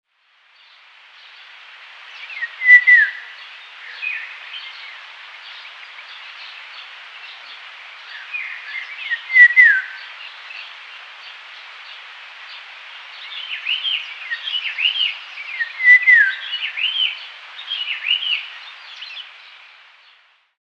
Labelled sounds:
Indian Golden Oriole (Oriolus kundoo)
- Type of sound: song
- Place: Aman Kutan, Uzbekistan
- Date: 2006-05-09